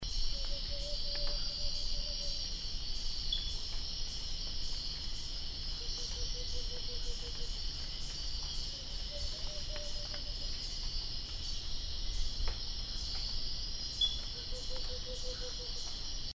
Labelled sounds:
Bare-shanked Screech Owl (Megascops clarkii)
- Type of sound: song
- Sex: female, male
- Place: Cuchilla del Lago, cuenca río Bonito, Corregimiento de Balboa, Unguía, Chocó, Colombia
- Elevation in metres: 1150
- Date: 2010-08-07 18:30
- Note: Two birds in duet